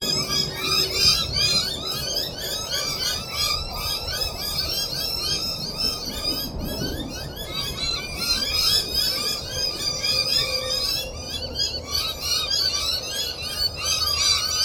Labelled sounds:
Noisy Miner (Manorina melanocephala)
- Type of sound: alarm call, flight call
- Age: adult
- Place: Minnippi Wetlands, Brisbane, Australia
- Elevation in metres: 0
- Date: 2021-03-04 07:00
- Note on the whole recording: A flock of individuals alarming or socialising? Potential threat undiscovered and flock moving through trees suggested a 'social outing', rather than a direct threat! Fairly heavily modified via Audacity to remove heavy background traffic noise and some amplification added. Original recording available